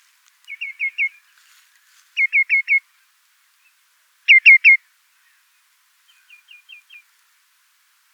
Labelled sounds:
Common Greenshank (Tringa nebularia)
- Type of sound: flight call
- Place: Castiglione della Pescaia, Provincia di Grosseto, Toscana, Italy
- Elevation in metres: 0
- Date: 2010-02-08 16:00